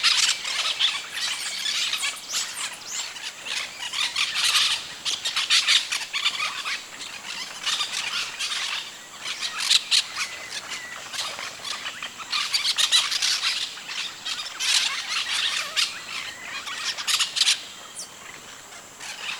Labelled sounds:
Brown-throated Parakeet (Eupsittula pertinax)
- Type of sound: song